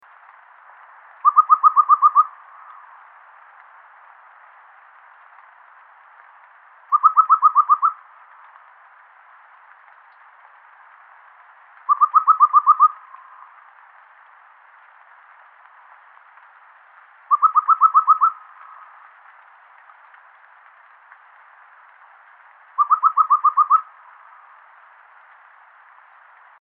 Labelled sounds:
Slender-billed Scimitar Babbler (Pomatorhinus superciliaris)
- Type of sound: call?
- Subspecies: rothschildi
- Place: Mount Fansipan, Sa Pa, Vietnam
- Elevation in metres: 2200
- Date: 2010-03-28